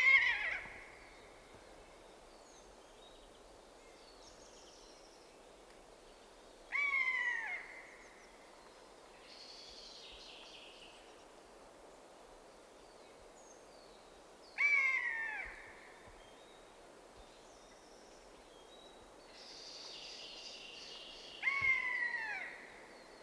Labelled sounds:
Common Buzzard (Buteo buteo)